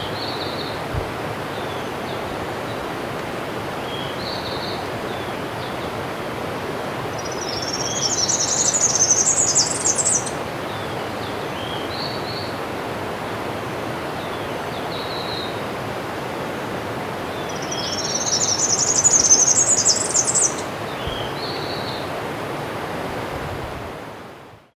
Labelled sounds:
Three-striped Warbler (Basileuterus tristriatus)
- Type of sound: song